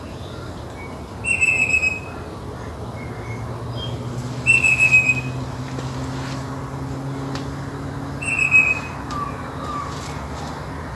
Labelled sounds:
Pale-headed Rosella (Platycercus adscitus)
- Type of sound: call
- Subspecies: adscitus
- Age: adult
- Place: Aspley, Brisbane City, Queensland, Australia
- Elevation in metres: 30
- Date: 2020-06-14 08:22